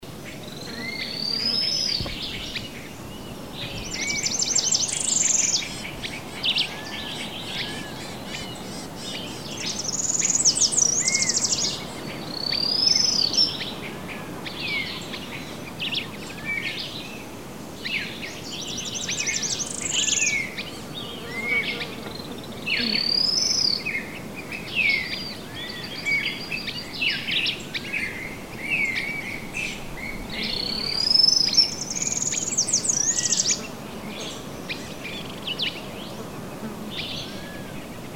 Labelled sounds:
Tropical Parula (Setophaga pitiayumi)
- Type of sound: song
- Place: Santiago del Estero: Destacamento El Guayacán, PN Copo, Argentina
- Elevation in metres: 180
- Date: 2021-11-14 12:16
- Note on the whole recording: Inezia a different individual than previous